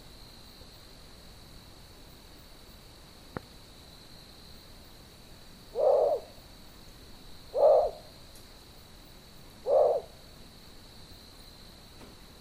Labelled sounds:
Rufous-banded Owl (Strix albitarsis)
- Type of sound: call